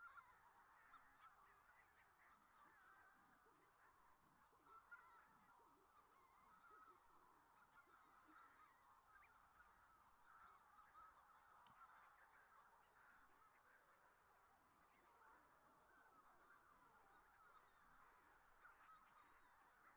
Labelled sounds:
Manx Shearwater (Puffinus puffinus)
- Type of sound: call